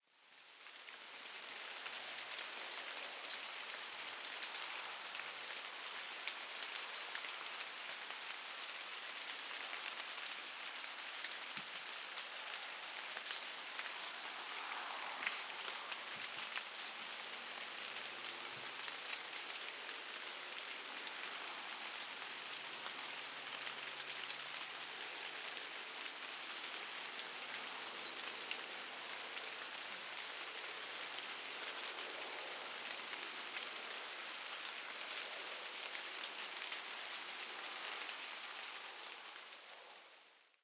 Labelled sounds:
Golden-crowned Sparrow (Zonotrichia atricapilla)
- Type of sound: call
- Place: Eveline State Recreation Site (near Fritz Creek), Kenai Peninsula Borough, Alaska, United States
- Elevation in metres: 480
- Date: 2023-07-29 11:30